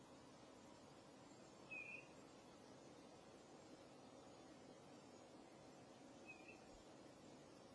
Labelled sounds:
Common Ringed Plover (Charadrius hiaticula)
- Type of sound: flight call
- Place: Lekkerkerk, Nederlek, Zuid-Holland, Netherlands
- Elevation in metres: -2
- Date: 2019-09-06 01:57